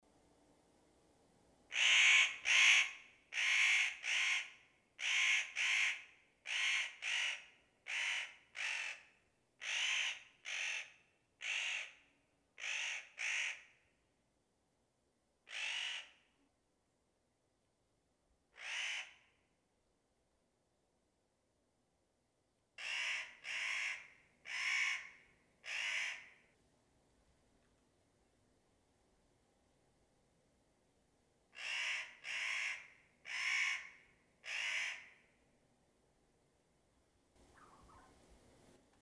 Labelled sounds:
Eurasian Jay (Garrulus glandarius)
- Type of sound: call
- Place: Furnes, Hosbjor, county of Hedmark, Norway
- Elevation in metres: 470
- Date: 2012-09-21